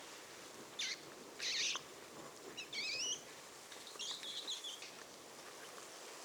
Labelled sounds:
Rock Sparrow (Petronia petronia)
- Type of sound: alarm call, flight call
- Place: Chandmani, Khovd, Mongolia
- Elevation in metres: 3000
- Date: 2022-08-30 14:00